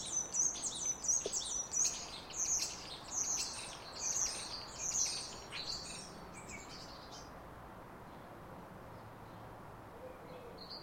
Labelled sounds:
Common Starling (Sturnus vulgaris)
- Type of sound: song